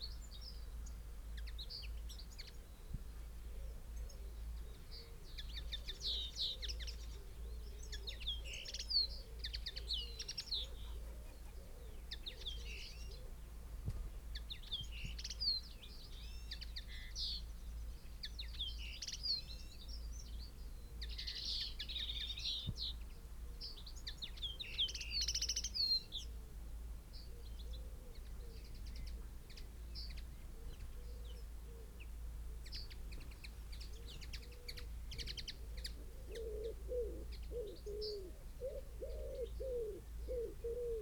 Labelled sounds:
Common Linnet (Linaria cannabina)
- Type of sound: song